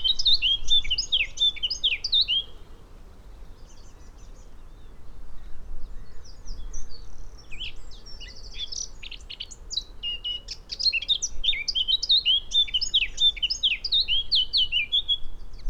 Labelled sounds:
Eurasian Blackcap (Sylvia atricapilla)
- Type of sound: song